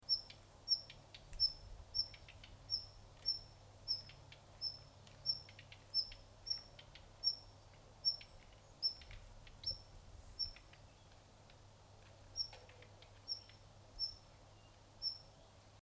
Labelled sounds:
Daurian Redstart (Phoenicurus auroreus)
- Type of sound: call
- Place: 庆陵村 (near Beijing), Beijing, China
- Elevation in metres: 160
- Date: 2022-03-26 10:30